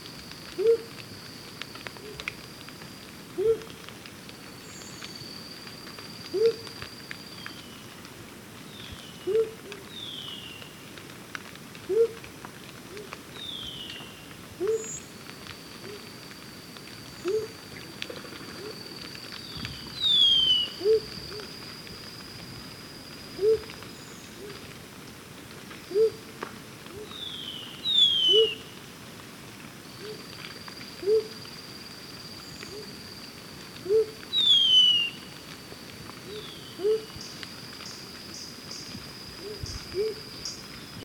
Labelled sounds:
Plumbeous-backed Thrush (Turdus reevei)
- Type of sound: call